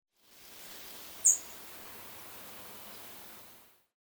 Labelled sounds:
American Tree Sparrow (Spizelloides arborea)
- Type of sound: flight call
- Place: Park Point area, Duluth, Minnesota, United States
- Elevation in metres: 190
- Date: 2014-10-13 07:55
- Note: I heard this call when one flew by